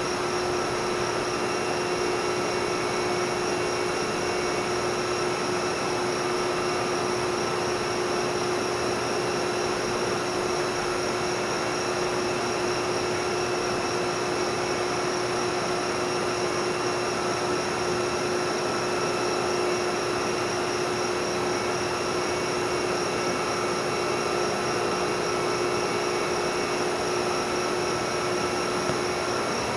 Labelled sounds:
Collared Scops Owl (Otus lettia)
- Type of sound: song